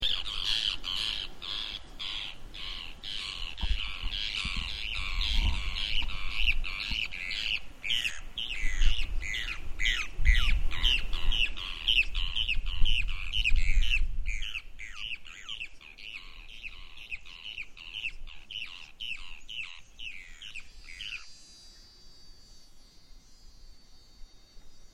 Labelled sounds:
Brown Cacholote (Pseudoseisura lophotes)
- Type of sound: call
- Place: Rio Negro, Uruguay
- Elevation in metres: 20
- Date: 2013-03-10 14:00
- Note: Two birds calling from treetops about 25 meters distant. Habitat was sparse trees in pasture near wooded streamed, day was sunny and warm